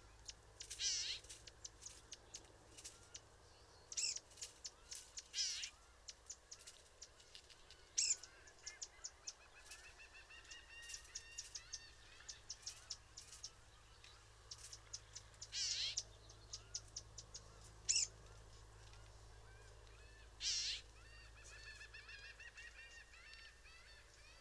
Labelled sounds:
Blue-grey Gnatcatcher (Polioptila caerulea)